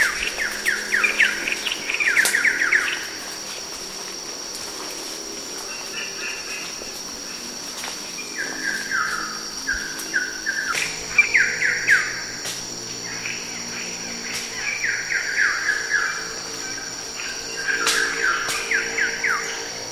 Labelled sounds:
Pied Cuckooshrike (Coracina bicolor)
- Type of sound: call, song
- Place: Bogani Nani Wartabone National Park, Sulawesi, Indonesia
- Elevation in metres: 360
- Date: 2014-09-15 15:30